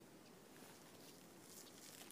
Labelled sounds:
Common Yellowthroat (Geothlypis trichas)
- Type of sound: call
- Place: Bombay Hook National Wildlife Refuge, Smyrna, Delaware, United States
- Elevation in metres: 0
- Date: 2014-01-12 11:00
- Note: Uncommon in winter in Delaware. Recorded with iPhone 5 and Edutige EIM-001 i-Microphone Voice Recorder